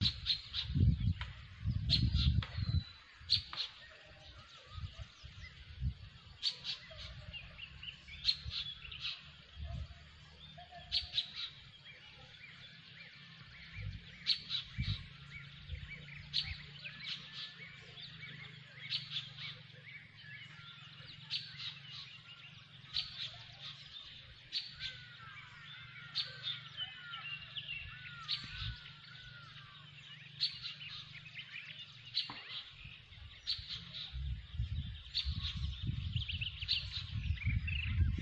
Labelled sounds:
Black-backed Puffback (Dryoscopus cubla)
- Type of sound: call
- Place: Mandegee farm, oloitoktok, Kenya
- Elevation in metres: 1500
- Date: 2020-12-03 9:07